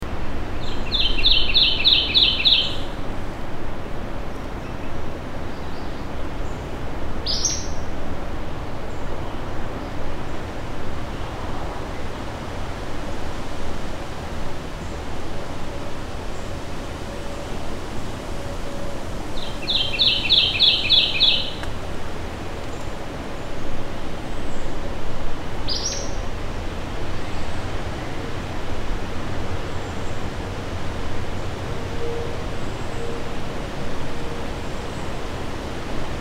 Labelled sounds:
Kentucky Warbler (Geothlypis formosa)
- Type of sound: song
- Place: Overland Park Arboretum & Botanical Gardens, Johnson County, Kansas, United States
- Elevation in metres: 300
- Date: 2017-05-15 11:11
- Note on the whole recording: Lengthy cut of repetitious natural song from hidden bird in undergrowth of wooded ravine <8m from microphone. Signal amplified several dB, and silence gap spans about 90 sec. Some noise of wind through treetops